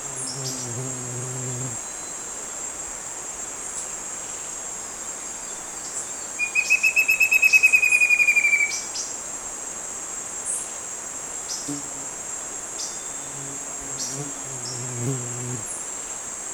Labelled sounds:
Spot-crowned Antvireo (Dysithamnus puncticeps)
- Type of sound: song